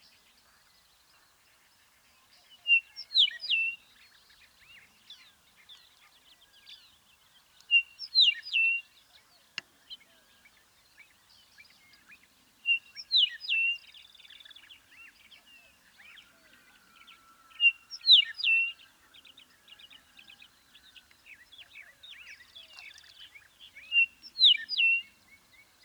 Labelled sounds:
Eastern Meadowlark (Sturnella magna)
- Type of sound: song